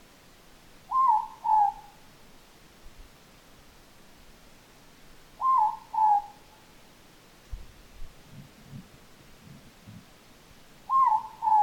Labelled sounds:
Morepork (Ninox novaeseelandiae)
- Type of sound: song
- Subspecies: novaeseelandiae
- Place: Te Tii, Far North District, Northland, New Zealand
- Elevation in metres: 60
- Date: 2019-11-11 22:46